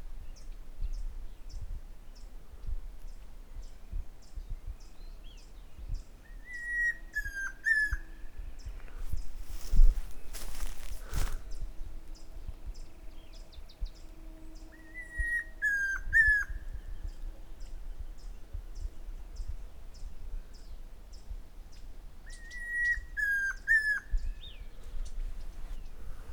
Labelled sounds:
Chestnut-crowned Antpitta (Grallaria ruficapilla)
- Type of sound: song